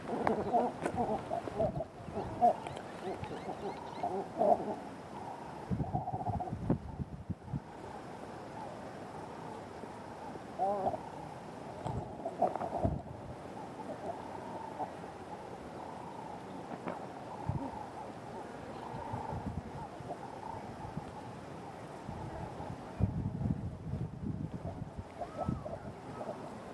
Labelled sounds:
White-breasted Cormorant (Phalacrocorax lucidus)
- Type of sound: call
- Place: Brits, Bojanala, North West, South Africa
- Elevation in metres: 1000
- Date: 2016-12-09 09:30
- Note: A flock of about 50 White-breasted Cormorants seen calling from a small rocky island in the middle of a large dam